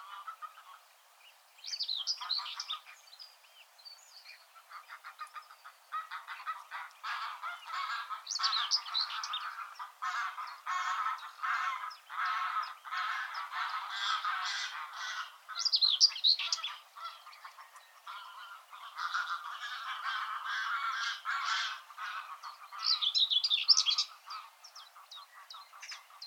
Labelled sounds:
Common Whitethroat (Curruca communis)